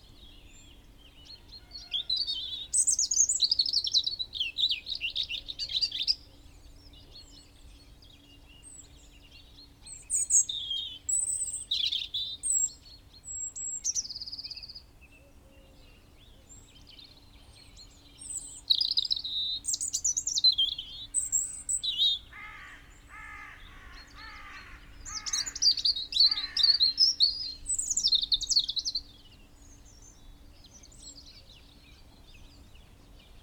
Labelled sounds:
European Robin (Erithacus rubecula)
- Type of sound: song